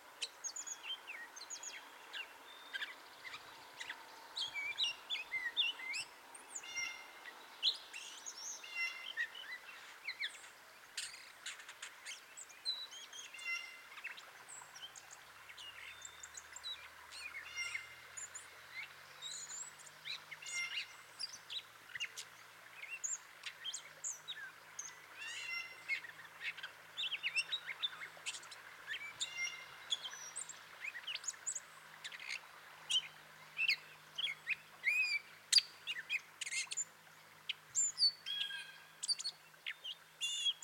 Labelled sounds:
Grey Catbird (Dumetella carolinensis)
- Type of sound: song